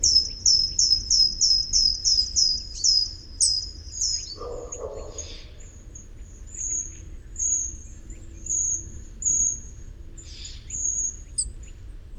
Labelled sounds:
Short-toed Treecreeper (Certhia brachydactyla)
- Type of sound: Call
- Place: Bennekomse Bos, Netherlands
- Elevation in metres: 50
- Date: 2011-10-29